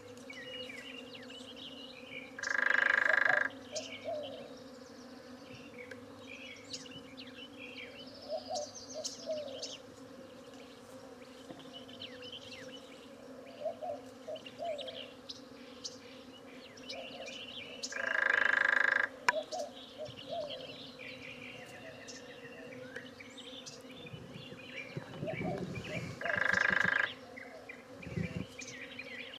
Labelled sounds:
Ladder-backed Woodpecker (Dryobates scalaris)
- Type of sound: drumming